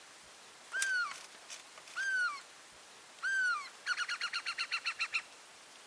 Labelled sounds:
Great Spotted Cuckoo (Clamator glandarius)
- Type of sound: call
- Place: Cradock, Stormberg District, Eastern Cape, South Africa
- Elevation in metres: 1100
- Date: 2017-10-07 16:30
- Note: Bird seen and heard calling from an Acacia Karoo tree in the late afternoon in Acacia woodland. The first three notes are their regular advertising call notes but then it goes into a raucous chattering after that